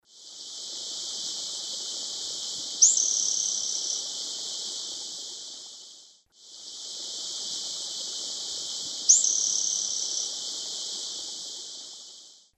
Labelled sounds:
Crowned Chat-Tyrant (Silvicultrix frontalis)
- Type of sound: song
- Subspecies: frontalis
- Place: Napo: W of Papallacta, Ecuador
- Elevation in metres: 3350
- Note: Moore et al. 2013: Bird Sounds of Ecuador DVD looped once